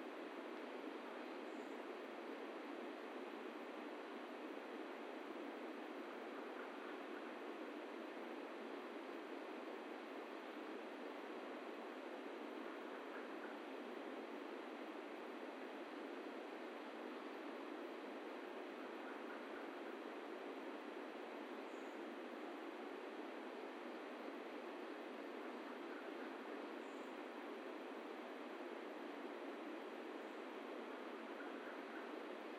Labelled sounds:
Mountain Peacock-Pheasant (Polyplectron inopinatum)
- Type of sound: call